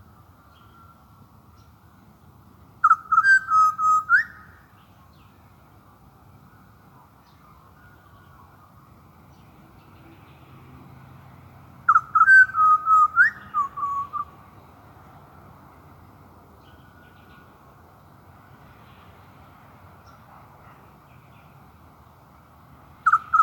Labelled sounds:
Pied Butcherbird (Cracticus nigrogularis)